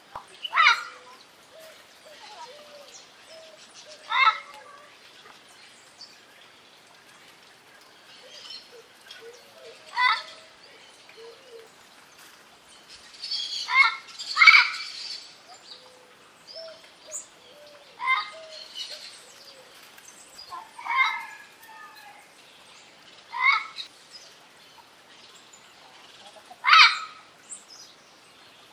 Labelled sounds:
Turquoise-fronted Amazon (Amazona aestiva)
- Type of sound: call
- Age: adult
- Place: Reserva do Setor Sítio de Recreio Caraíbas-Goiânia, Goiás, Brazil
- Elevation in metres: 750
- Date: 2020-11-04 7:57